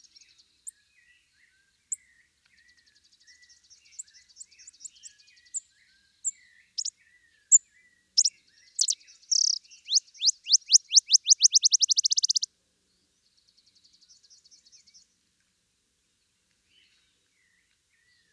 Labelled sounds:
Botteri's Sparrow (Peucaea botterii)
- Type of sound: song
- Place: San Pablo Etla, Oaxaca, Mexico
- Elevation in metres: 1700
- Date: 2021-05-19 08:00